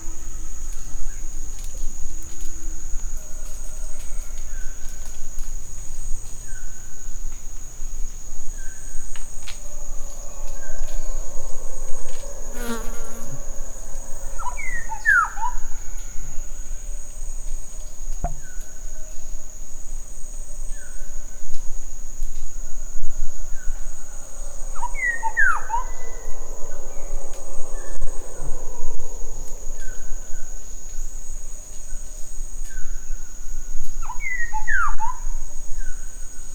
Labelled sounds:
Black-bellied Wren (Pheugopedius fasciatoventris)
- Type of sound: song